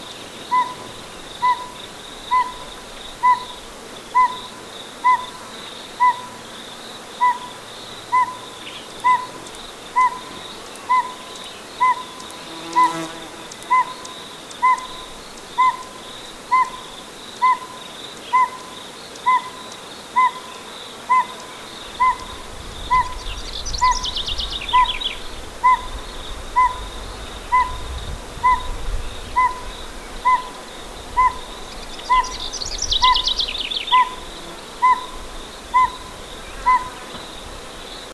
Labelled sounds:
Northern Pygmy Owl (Glaucidium californicum)
- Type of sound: call